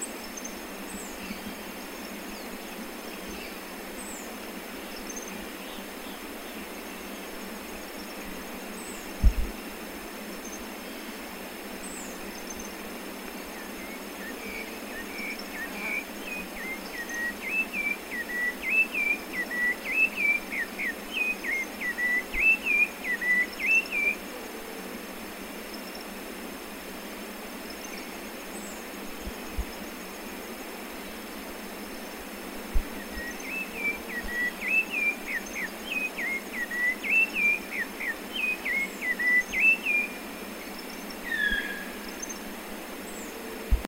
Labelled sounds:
Rufous-bellied Thrush (Turdus rufiventris)
- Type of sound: song